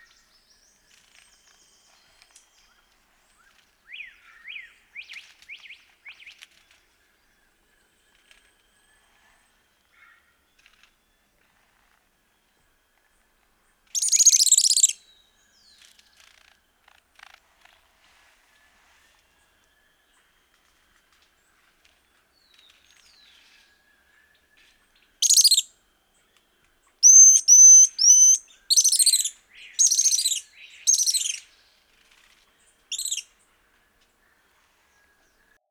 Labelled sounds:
Buff-banded Tyrannulet (Mecocerculus hellmayri)